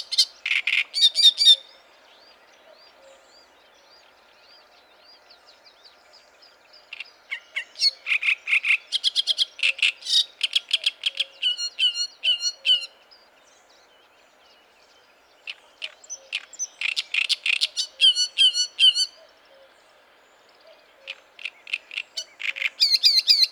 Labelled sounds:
Great Reed Warbler (Acrocephalus arundinaceus)
- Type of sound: song